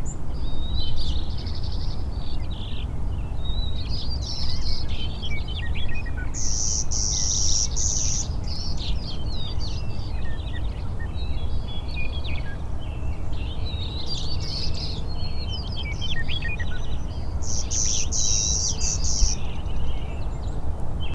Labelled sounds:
Clay-colored Sparrow (Spizella pallida)
- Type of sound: song